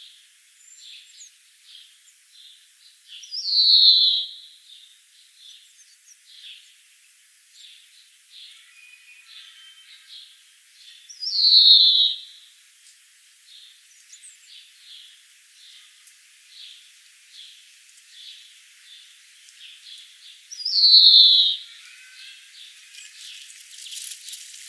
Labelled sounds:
European Greenfinch (Chloris chloris)
- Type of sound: song